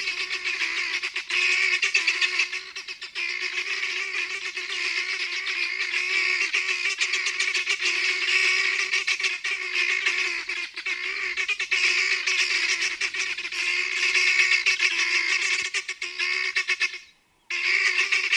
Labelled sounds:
Helmeted Guineafowl (Numida meleagris)
- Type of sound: alarm call